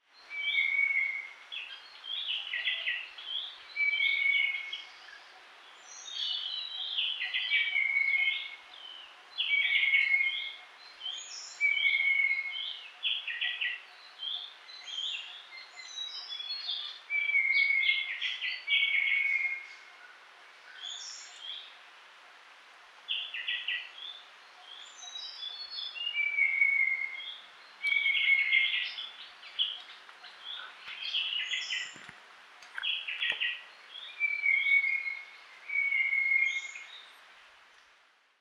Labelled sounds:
Banded Bay Cuckoo (Cacomantis sonneratii)
- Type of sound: song
- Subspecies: sonneratii
- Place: Phou Phamarn Rock View Point, Phou Hin Poun NPA, Khammouane, Laos
- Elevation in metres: 480
- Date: 2022-03-01 06:30